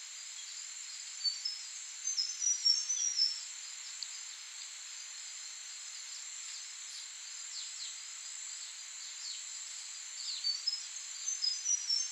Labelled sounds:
Grey Fantail (Rhipidura albiscapa)
- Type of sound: song